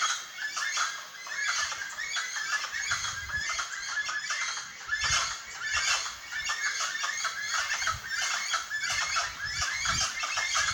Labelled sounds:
Grey-headed Chachalaca (Ortalis cinereiceps)
- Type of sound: alarm call